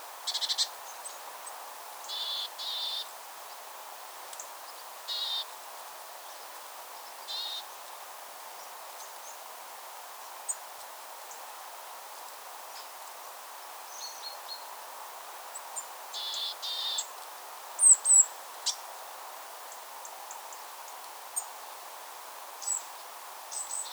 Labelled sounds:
Willow Tit (Poecile montanus)
- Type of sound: call